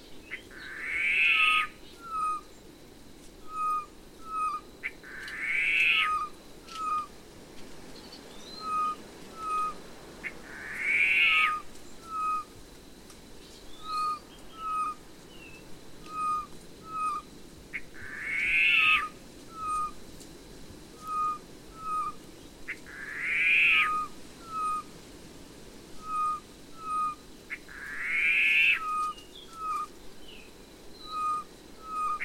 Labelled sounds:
Albertine Sooty Boubou (Laniarius holomelas)
- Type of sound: duet